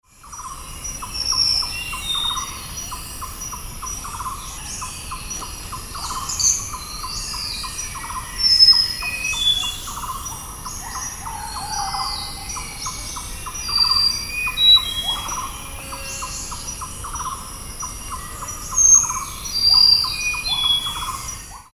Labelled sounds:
Grey-chested Jungle Flycatcher (Cyornis umbratilis)
- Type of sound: song
- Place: Baloi area, Maruwai-Tuhup catchment, Central Kalimantan, Indonesia
- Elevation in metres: 50
- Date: 2006-03-23 6:15
- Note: Moderately logged mixed dipterocarp forest